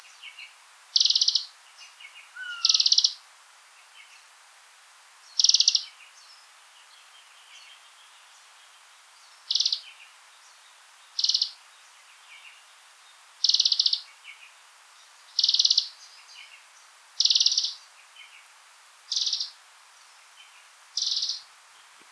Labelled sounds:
Sapphire Flycatcher (Ficedula sapphira)
- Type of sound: call
- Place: Pong Nam Ron, Fang District, Chiang Mai, Thailand
- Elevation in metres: 1700
- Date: 2024-01-26 10:05
- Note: Lifer obscured by the fog